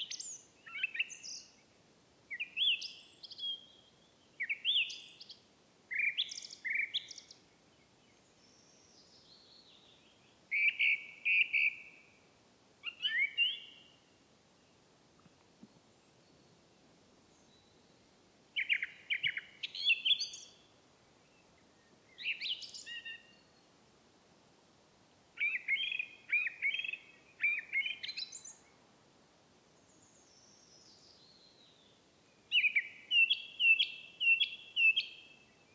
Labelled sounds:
Song Thrush (Turdus philomelos)
- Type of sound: song